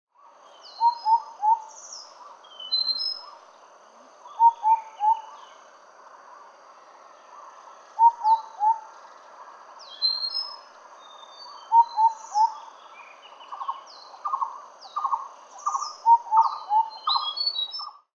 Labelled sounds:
White-browed Scimitar Babbler (Pomatorhinus schisticeps)
- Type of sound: song
- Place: Eagle Nest, Sessni area and lower, Arrunachal Pradesh, India
- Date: 2018-04-02 07:00